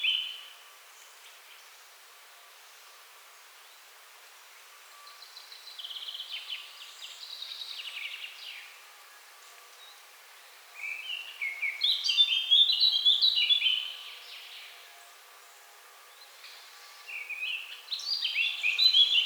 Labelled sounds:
Eurasian Blackcap (Sylvia atricapilla)
- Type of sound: song